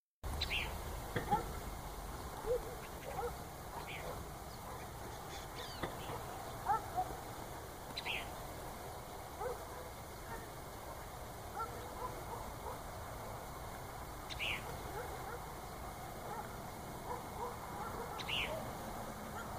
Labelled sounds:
Cassin's Kingbird (Tyrannus vociferans)
- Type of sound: call
- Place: Hereford, Cochise County, Arizona, United States
- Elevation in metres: 1500
- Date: 2015-10-21 18:30
- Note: Recording amplified. Dog barking in background